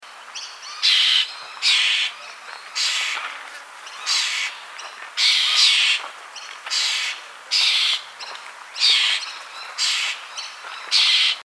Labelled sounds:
Apostlebird (Struthidea cinerea)
- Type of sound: call
- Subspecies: cinerea
- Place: Victoria; Hatta-Kulkyne National Park, N, Australia
- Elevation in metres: 50
- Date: 2015-10-20 12:35